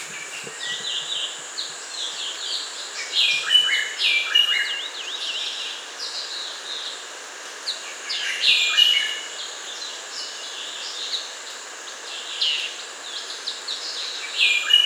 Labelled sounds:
Black-headed Parrotbill (Psittiparus margaritae)
- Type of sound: call, song
- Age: adult
- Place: Ta Nung Valley, Da Lat, Vietnam
- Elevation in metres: 1200
- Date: 2024-01-04 11:30